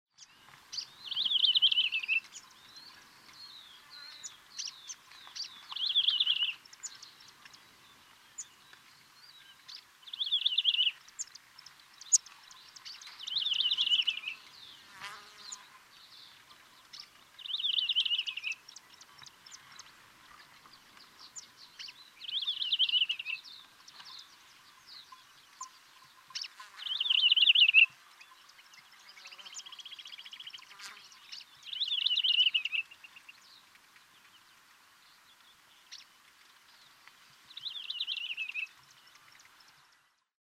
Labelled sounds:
Ashy Cisticola (Cisticola cinereolus)
- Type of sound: song
- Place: Engikaret Lark plains, Arusha, Tanzania
- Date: 2019-10-30 10:00